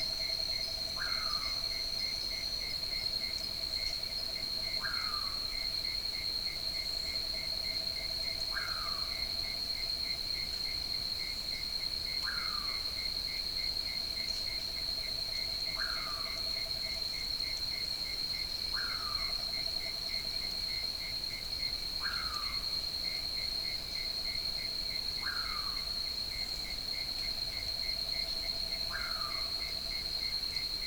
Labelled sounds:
Ocellated Poorwill (Nyctiphrynus ocellatus)
- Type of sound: song